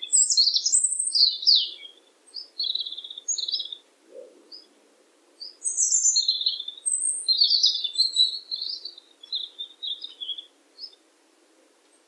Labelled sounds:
European Robin (Erithacus rubecula)
- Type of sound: song